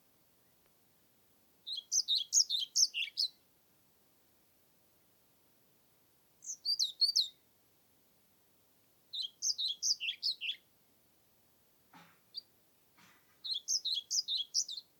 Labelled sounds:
European Pied Flycatcher (Ficedula hypoleuca)
- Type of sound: song